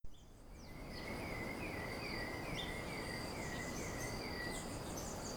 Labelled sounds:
Rufous-bellied Thrush (Turdus rufiventris)
- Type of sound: call
- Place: São Sebastião, Praia da Juréia São Paulo-SP Brasil, Brazil
- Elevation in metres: 10
- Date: 2022-09-27 7:33